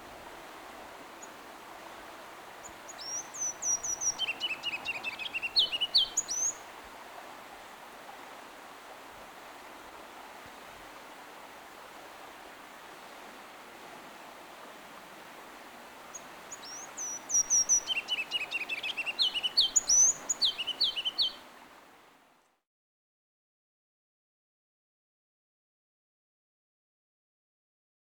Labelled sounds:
Ruby-crowned Kinglet (Corthylio calendula)
- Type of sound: song